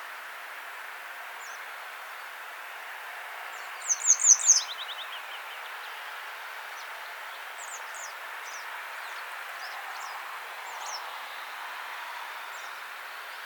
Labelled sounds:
Western Yellow Wagtail (Motacilla flava)